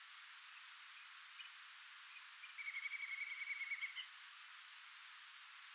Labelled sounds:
Little Grebe (Tachybaptus ruficollis)
- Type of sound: nocturnal flight call
- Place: Tombeek Kerkstraat (near Overijse), Vlaams-Brabant, Vlaanderen, Belgium
- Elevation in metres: 50
- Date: 2021-04-02 03:00